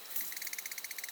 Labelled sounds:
Savi's Warbler (Locustella luscinioides)
- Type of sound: call, flight call, nocturnal flight call
- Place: Gif-sur-Yvette, Essonne, Île-de-France, France
- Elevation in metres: 70
- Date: 2020-05-28 04:00